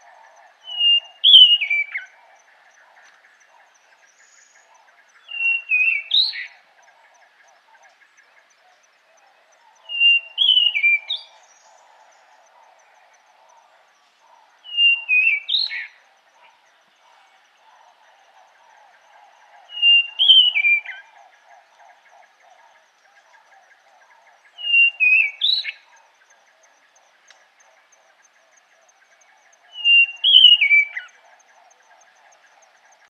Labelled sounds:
Olive-flanked Ground Robin (Cossypha anomala)
- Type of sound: song